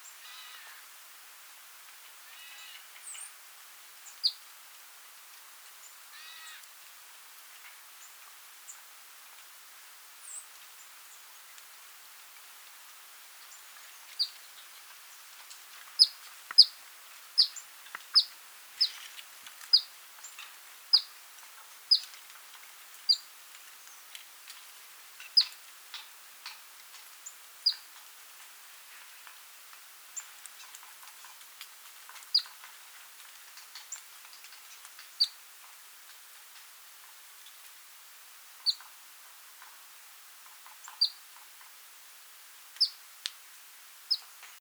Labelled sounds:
Black Phoebe (Sayornis nigricans)
- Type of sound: call